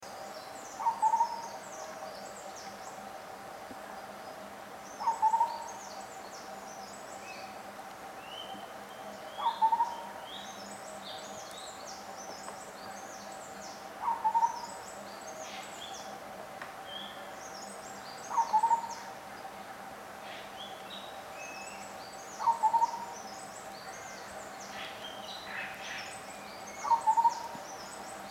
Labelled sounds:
Indian Scimitar Babbler (Pomatorhinus horsfieldii)
- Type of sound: call
- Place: Netravali WLS, India
- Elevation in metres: 380
- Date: 2016-11-25 11:30